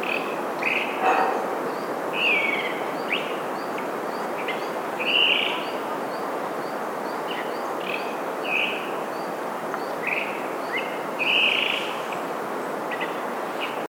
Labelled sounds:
Long-tailed Thrush (Zoothera dixoni)
- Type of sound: song